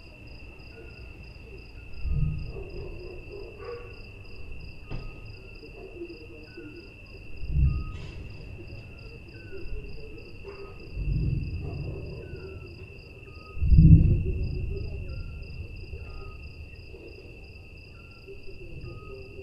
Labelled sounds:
Eurasian Scops Owl (Otus scops)
- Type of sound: song